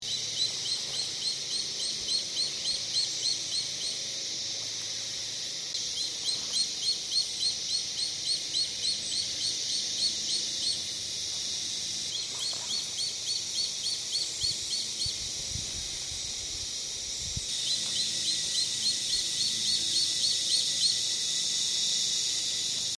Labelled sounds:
Grey Goshawk (Accipiter novaehollandiae)
- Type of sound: Call
- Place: Dayboro, SE Qld, Australia
- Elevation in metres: 50
- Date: 2011-12-11 10:30
- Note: Hot summer day, lawn-mowers and cicadas competing